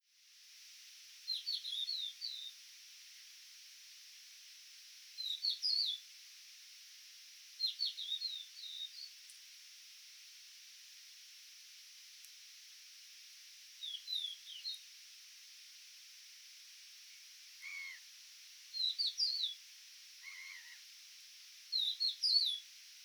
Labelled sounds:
Crested Lark (Galerida cristata)
- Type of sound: call
- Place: Arrondissement de Narbonne (near Narbonne), Aude, Occitanie, France
- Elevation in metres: 0
- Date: 2021-07-28 06:00